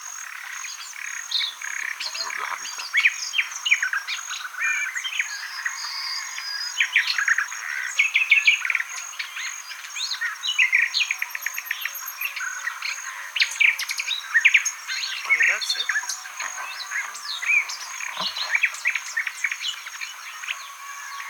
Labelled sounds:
Common Nightingale (Luscinia megarhynchos)
- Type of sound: call, song
- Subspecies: megarhynchos
- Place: Oke-Eri/Ogbogbo, Ijebu ode, Ogun State, Nigeria
- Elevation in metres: 120
- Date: 2018-01-29 08:00
- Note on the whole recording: rattling calls and full song of a nightingale wintering in south-western Nigeria, possibly the volume of the song is somewhat reduced compared to the song in the breeding area. There were two singing birds in the same area